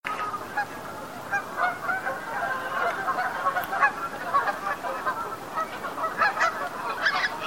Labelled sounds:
Greater White-fronted Goose (Anser albifrons)
- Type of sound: call
- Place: Trustom NWR, South Kingstown, Washington County, Rhode Island, United States
- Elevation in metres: 5
- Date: 2015-12-12 08:30
- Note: Recorded with Canon EOS Rebel T3i built-in mic, noise-removed and amplified with Audacity. Habitat:Freshwater coastal barrier lake. Behavior: Calling intermittently amongst much more numerous Canada Geese (last to call in recording). Plumage: Adult. Conditions: Partly cloudy, atypically mild December day. An uncommon-rare find in this area